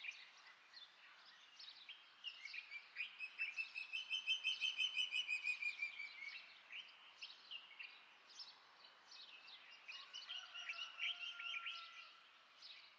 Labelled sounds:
Senegal Thick-knee (Burhinus senegalensis)
- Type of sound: song